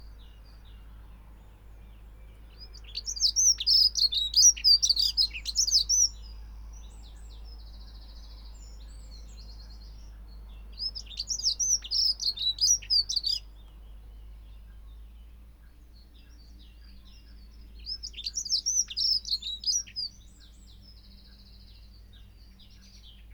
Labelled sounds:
Dunnock (Prunella modularis)
- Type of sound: song
- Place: Ryedale District (near Helperthorpe), North Yorkshire, England, United Kingdom
- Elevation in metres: 80
- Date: 2017-03-31 05:16
- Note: Dunnock song ... not filtered ... Olympus LS 14 integral mics ... time edited from unattended recording ... background noise